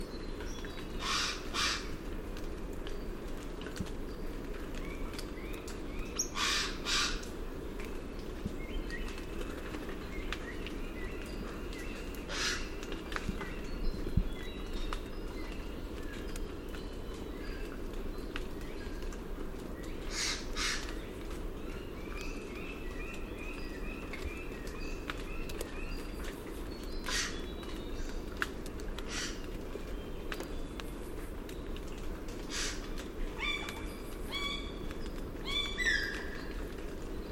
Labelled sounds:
Archbold's Bowerbird (Archboldia papuensis)
- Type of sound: call
- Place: Near Yabogema, Ibele trail, Papua, Indonesia
- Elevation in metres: 2700
- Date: 2017-10-04 07:30